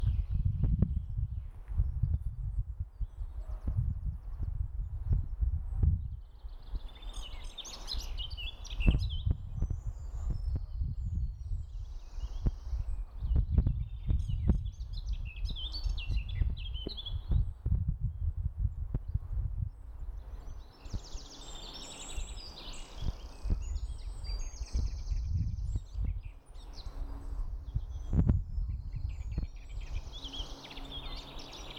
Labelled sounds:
Eurasian Blackcap (Sylvia atricapilla)
- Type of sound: song
- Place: Cork, County Cork, Ireland
- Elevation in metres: 50
- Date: 2017-04-17 12:30
- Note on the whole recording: Slightly odd song from a male Eurasian Blackcap. Two reasonably typical strophes are followed by what sounds almost like mimicry of Common Nightingale and arguably even a quiet version of some notes of Western Orphean Warbler interwoven within its own song, though I concede that the resemblance may be purely coincidental